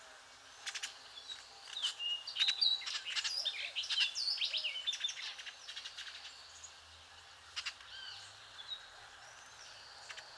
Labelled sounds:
Orchard Oriole (Icterus spurius)
- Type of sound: call, song
- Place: MEX, Oax, oaxaca Jardin Botanico, Mexico
- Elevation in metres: 1600
- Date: 2021-03-28 06:30